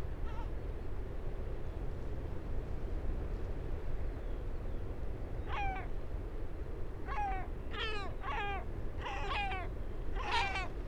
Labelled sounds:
Great Black-backed Gull (Larus marinus)
- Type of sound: flight call